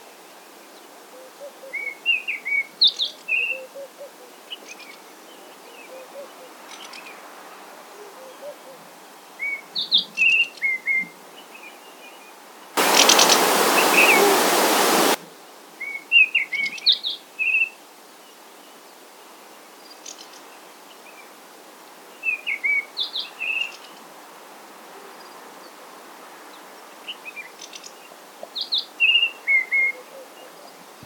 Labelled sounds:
White-throated Robin-Chat (Cossypha humeralis)
- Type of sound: song
- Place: City of Matlosana (near Hartbeesfontein), Southern DC, North West, South Africa
- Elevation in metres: 1500
- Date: 2021-03-30 06:00